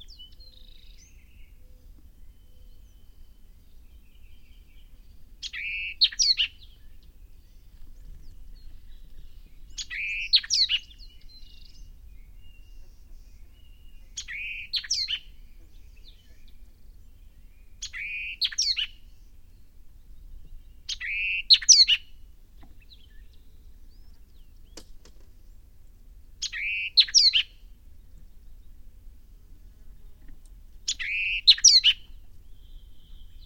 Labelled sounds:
White-eyed Vireo (Vireo griseus)
- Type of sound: song